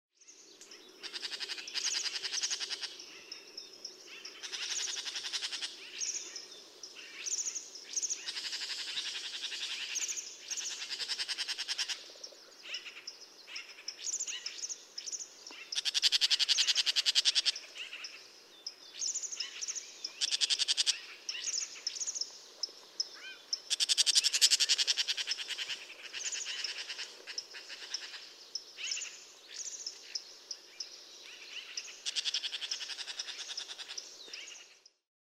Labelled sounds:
Grey-backed Shrike (Lanius tephronotus)
- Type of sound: call
- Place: Beishan National Forest Park, Qinghai, China
- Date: 2019-07-07 07:00